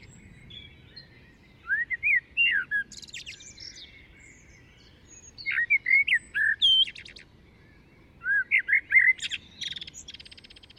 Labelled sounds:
Common Blackbird (Turdus merula)
- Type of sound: song